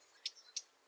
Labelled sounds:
Marsh Warbler (Acrocephalus palustris)
- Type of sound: "tak", call, flight call
- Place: Fontainebleau, Seine-et-Marne, Île-de-France, France
- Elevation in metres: 130
- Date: 2020-05-18 06:00